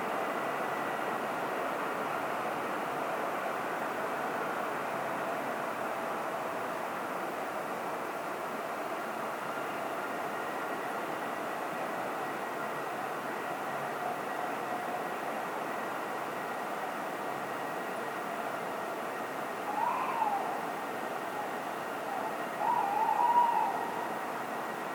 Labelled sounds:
Tawny Owl (Strix aluco)
- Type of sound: song